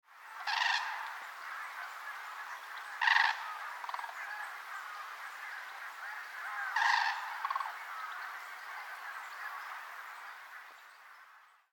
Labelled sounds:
Common Crane (Grus grus)
- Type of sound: flight call
- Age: adult, juvenile
- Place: Saltfjärden, Kirkkonummi, Uusimaa, Finland
- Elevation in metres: 10
- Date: 2015-09-05 15:58